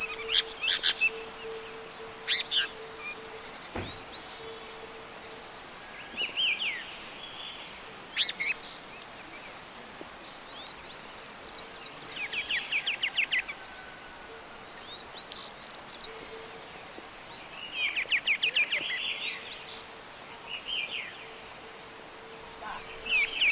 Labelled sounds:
Giant Babax (Pterorhinus waddelli)
- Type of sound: call
- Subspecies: waddelli
- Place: Lhasa, Xizang (Tibet), China
- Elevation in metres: 4600
- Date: 2014-07-14 08:00